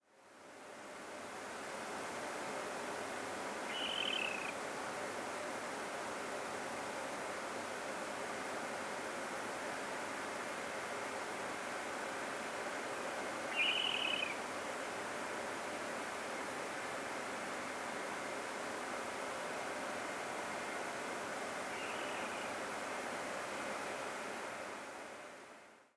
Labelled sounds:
Water Rail (Rallus aquaticus)
- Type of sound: nocturnal flight call
- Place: Hoboken, Antwerpen, Vlaanderen, Belgium
- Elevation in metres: 10
- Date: 2020-04-12 03:00